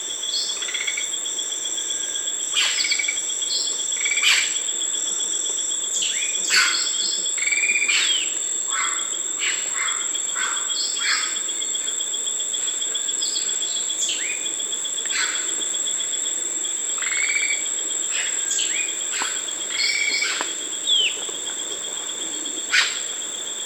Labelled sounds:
Zimmer's Tody-Tyrant (Hemitriccus minimus)
- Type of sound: song